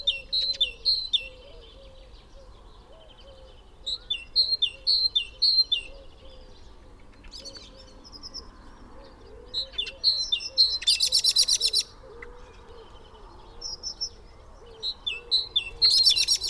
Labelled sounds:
Great Tit (Parus major)
- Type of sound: call